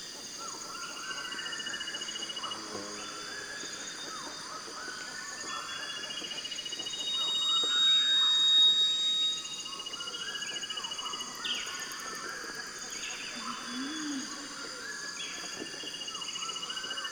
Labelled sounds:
Glossy-mantled Manucode (Manucodia ater)
- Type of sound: song